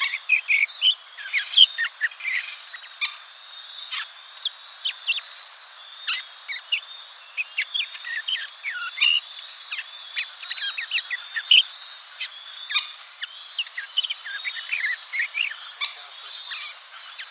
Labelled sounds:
Seychelles Warbler (Acrocephalus sechellensis)
- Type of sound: song